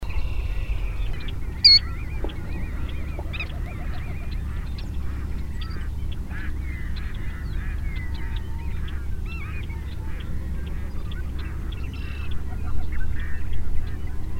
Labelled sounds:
Killdeer (Charadrius vociferus)
- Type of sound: call
- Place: Dyson Lane, Sierra Valley, California, United States
- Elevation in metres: 1500
- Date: 2000-06-11 06:46